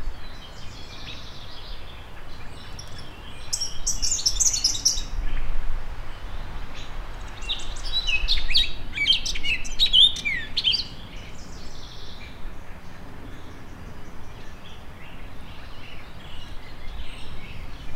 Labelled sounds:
Orchard Oriole (Icterus spurius)
- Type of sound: song